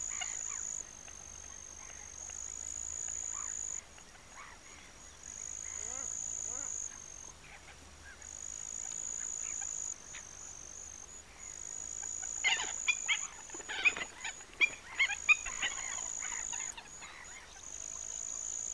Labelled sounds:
Black-winged Stilt (Himantopus himantopus)